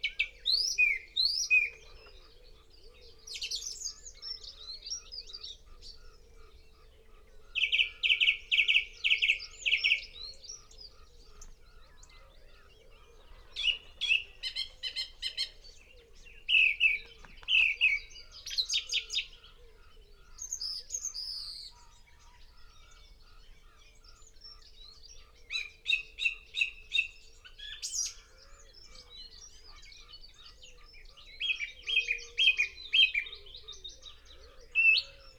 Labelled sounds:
Song Thrush (Turdus philomelos)
- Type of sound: song